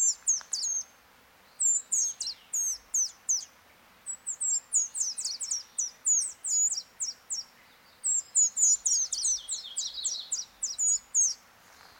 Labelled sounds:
Painted Whitestart (Myioborus pictus)
- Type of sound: begging call